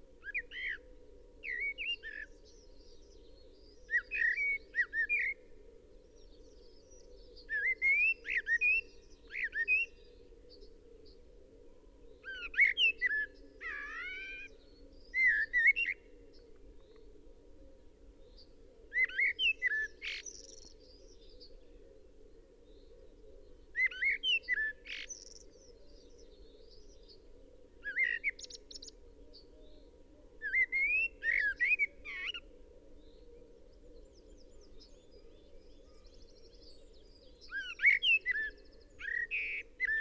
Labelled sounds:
Common Blackbird (Turdus merula)
- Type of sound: song